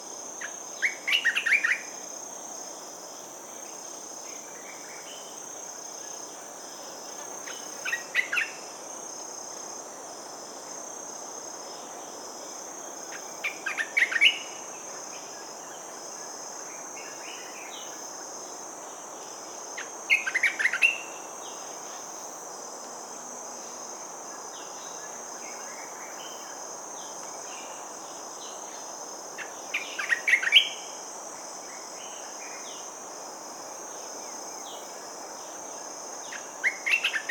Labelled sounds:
Olive-winged Bulbul (Pycnonotus plumosus)
- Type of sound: call
- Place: Thomson Nature Park, Singapore
- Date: 2020-12-29 07:53